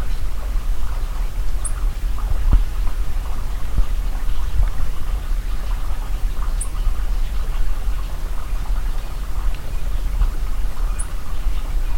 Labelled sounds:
Rufous-browed Hemispingus (Poospiza rufosuperciliaris)
- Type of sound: call